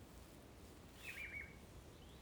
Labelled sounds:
Red-faced Mousebird (Urocolius indicus)